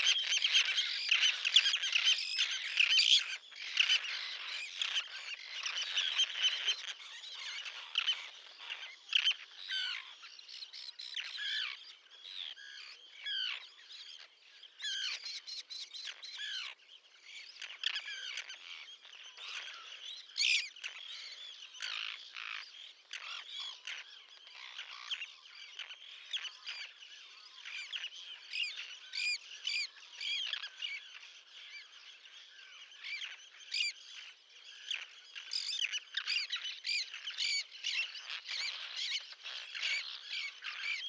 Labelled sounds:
Roseate Tern (Sterna dougallii)
- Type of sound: flight call